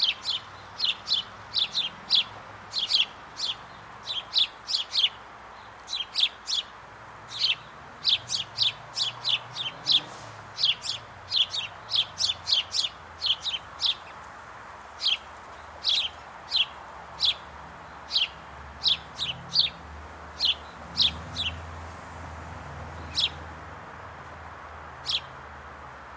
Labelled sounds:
House Sparrow (Passer domesticus)